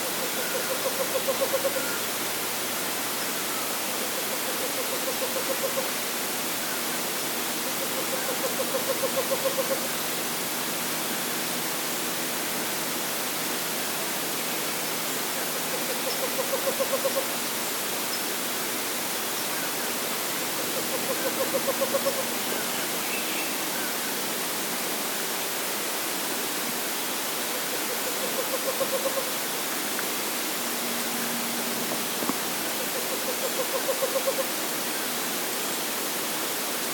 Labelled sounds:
Western Screech Owl (Megascops kennicottii)
- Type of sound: call